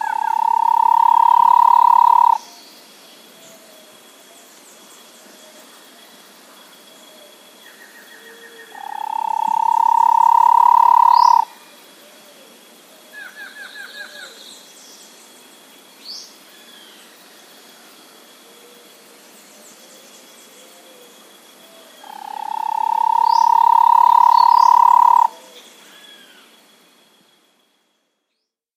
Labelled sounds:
White-breasted Tapaculo (Eleoscytalopus indigoticus)
- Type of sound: song